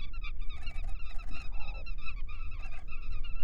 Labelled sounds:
Asian Dowitcher (Limnodromus semipalmatus)
- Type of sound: flight call
- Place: Bayandelger, Töv, Mongolia
- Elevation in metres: 1300
- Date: 2023-05-22 15:47
- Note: Two birds in a flock of Black-tailed Godwit (Limosa limosa). Just on call recorded, between the Black-tailed Godwit calls & the camera sounds